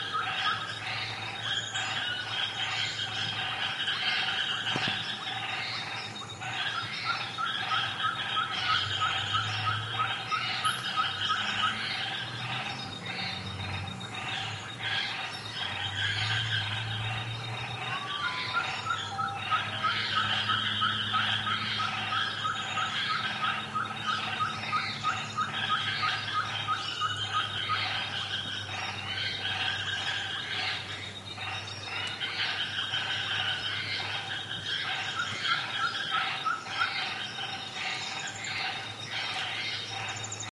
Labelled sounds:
Ferruginous Pygmy Owl (Glaucidium brasilianum)
- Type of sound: song